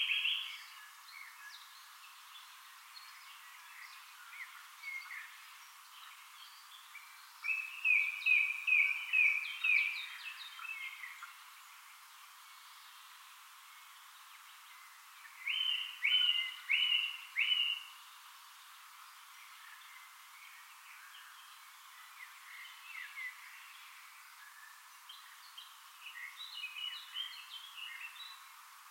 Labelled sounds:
Song Thrush (Turdus philomelos)
- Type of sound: song